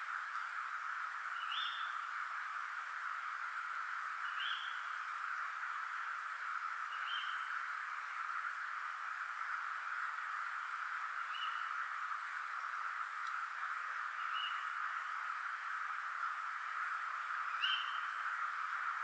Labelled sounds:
Tawny Owl (Strix aluco)
- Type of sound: call